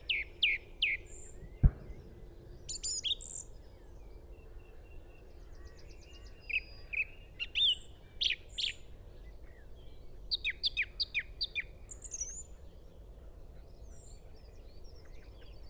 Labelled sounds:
Song Thrush (Turdus philomelos)
- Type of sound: song
- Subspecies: clarkei
- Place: Ryedale District (near West Heslerton), North Yorkshire, England, United Kingdom
- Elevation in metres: 170
- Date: 2018-03-28 06:21